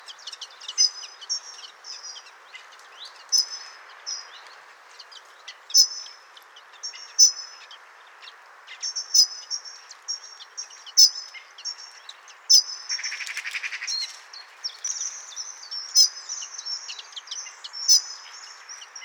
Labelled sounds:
Common Chiffchaff (Phylloscopus collybita)
- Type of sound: alarm call, call
- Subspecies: tristis
- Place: Herblay, Val-d'Oise, Île-de-France, France
- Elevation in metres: 20
- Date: 2021-12-19 09:00